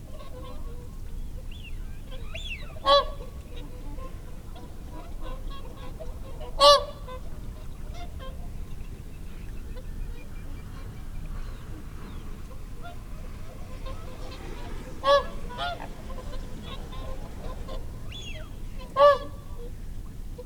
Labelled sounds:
Whooper Swan (Cygnus cygnus)